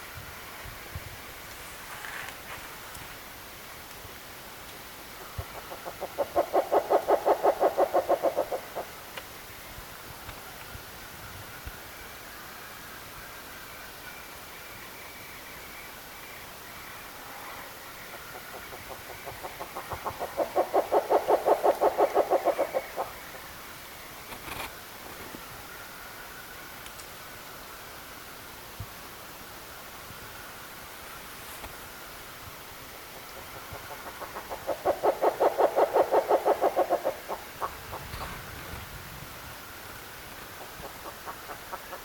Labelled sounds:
Rufous-legged Owl (Strix rufipes)
- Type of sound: call
- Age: adult
- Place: Cochamo (near Factoria), Llanquihue, Los Lagos, Chile
- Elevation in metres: 1100
- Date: 2023-11-04 21:00
- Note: Natural vocalizations from single individual perched high in tree in woods